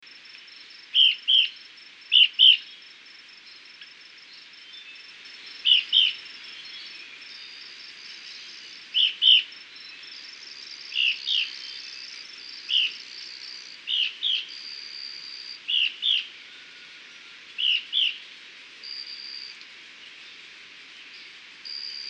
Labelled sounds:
Parker's Antbird (Cercomacroides parkeri)
- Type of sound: alarm call
- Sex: female
- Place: Central Valle de Anchicaya, off Valle del Cauca, Colombia
- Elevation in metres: 1000
- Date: 2017-09-18 06:49
- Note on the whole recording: Two minutes before pb was used to bring bird in and downslope. I'd call these calls anxiety calls